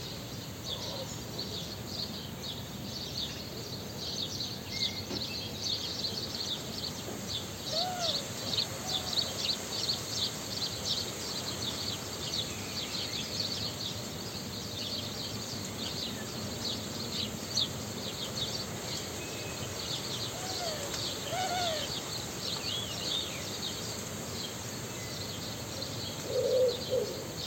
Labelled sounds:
Common Wood Pigeon (Columba palumbus)
- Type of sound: song